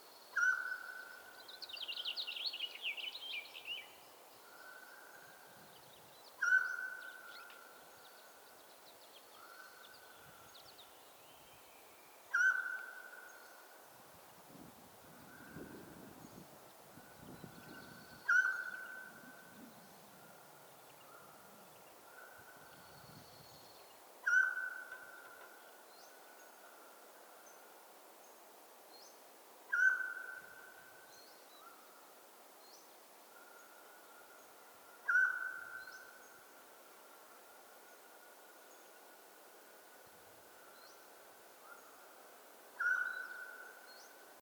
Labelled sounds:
Mountain Quail (Oreortyx pictus)
- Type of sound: song